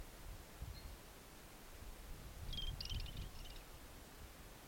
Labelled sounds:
White-crowned Wheatear (Oenanthe leucopyga)
- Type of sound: call, subsong
- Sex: male
- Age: adult
- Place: Judah, Al-Ahsa, Eastern Province, Saudi Arabia
- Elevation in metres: 240
- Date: 2020-12-04 07:30
- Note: According to Birds of the World, its courtship subsong is a "strangulated mix of squeaks, wheezy whistles, throaty rattles, clicks, creaks, jingling and hissing" and "Calls include high piercing 'sweek'". I think this fits the description. The male seemed to be displaying as well, also suggestive of courtship